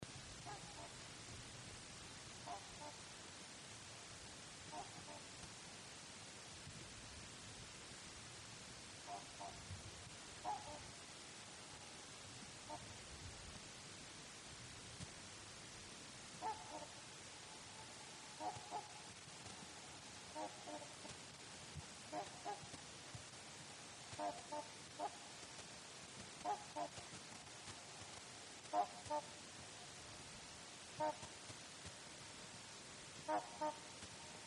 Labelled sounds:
Trumpeter Swan (Cygnus buccinator)
- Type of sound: flight call
- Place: Tanada Lake, Wrangell - St. Elias National Park, Alaska, United States
- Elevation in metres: 902
- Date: 2015-04-12 23:37